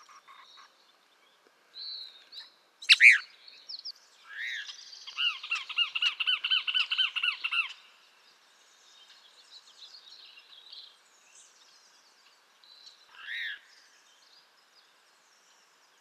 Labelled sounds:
Cassin's Kingbird (Tyrannus vociferans)
- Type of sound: call